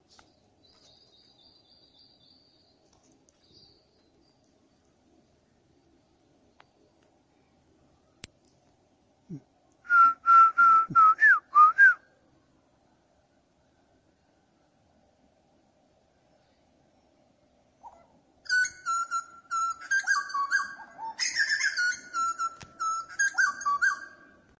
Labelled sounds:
Grey Butcherbird (Cracticus torquatus)
- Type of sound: song
- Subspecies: torquatus
- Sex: female, male
- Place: Faulconbridge, Blue Mountains City Council, New South Wales, Australia
- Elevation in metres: 480
- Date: 2018-10-09 07:33